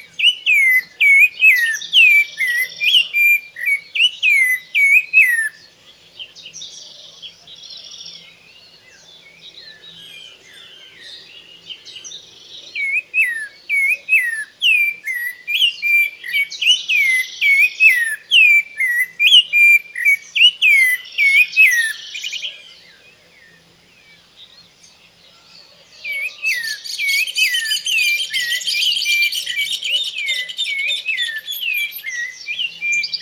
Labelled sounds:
Rufous-bellied Thrush (Turdus rufiventris)
- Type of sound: song